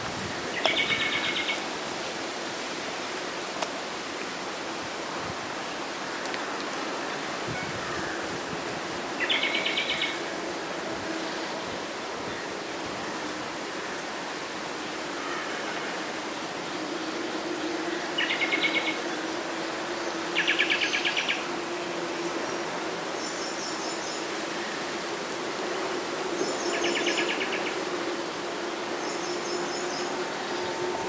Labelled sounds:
Indian Blackbird (Turdus simillimus)
- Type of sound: call
- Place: Valvan Dam, Lonavala, India
- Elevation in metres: 600
- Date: 2011-04-15 15:33